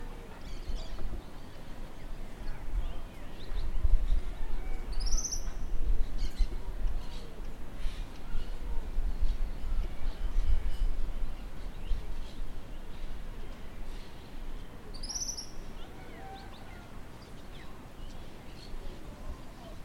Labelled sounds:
Tropical Kingbird (Tyrannus melancholicus)
- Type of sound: song
- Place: Aparta hotel el Oasis, Taganga, Santa Marta, Magdalena, Colombia
- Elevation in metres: 70
- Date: 2017-01-02 06:30
- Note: One individual was seen at arid scrub near aparta hotel el Oasis, Taganga , Colombia. Recording distance was 10 meters